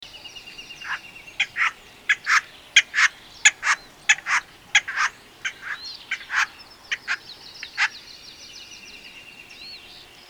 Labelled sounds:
Golden-fronted Woodpecker (Melanerpes aurifrons)
- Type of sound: call
- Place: US-83, Real Co., Texas, United States
- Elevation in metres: 700
- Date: 2013-04-16 11:45
- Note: natural vocalizations; 'wicka' calls from a male bird in a large riparian corridor